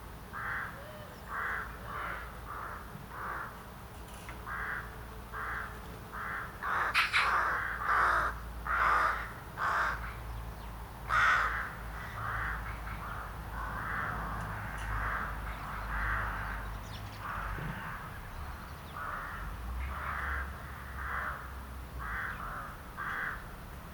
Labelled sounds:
Rook (Corvus frugilegus)
- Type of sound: call
- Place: Ten Boer, Ten Boer, Groningen, Netherlands
- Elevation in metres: 0
- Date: 2015-09-26 12:30